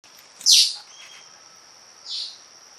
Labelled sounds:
Green-and-rufous Kingfisher (Chloroceryle inda)
- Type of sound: song
- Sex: male
- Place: Britânia, Goiás, Brazil
- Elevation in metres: 280
- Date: 2018-05-20 7:16